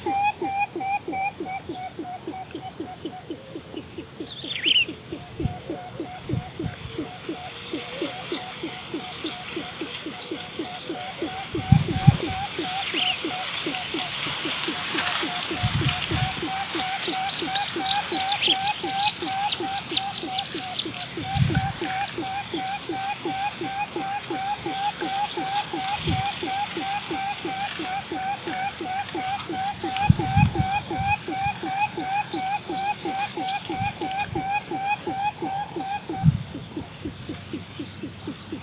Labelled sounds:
Red-chested Flufftail (Sarothrura rufa)
- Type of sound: call